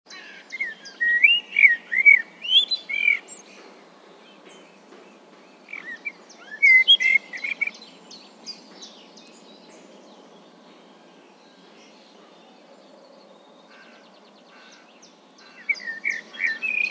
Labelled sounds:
Common Blackbird (Turdus merula)
- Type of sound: song
- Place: Bobingen / Schwettinger -in Bayern, Germany
- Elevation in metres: 516
- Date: 2021-06-27